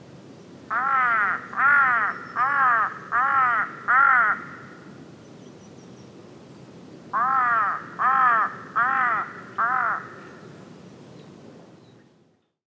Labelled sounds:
Large-billed Crow (Corvus macrorhynchos)
- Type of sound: call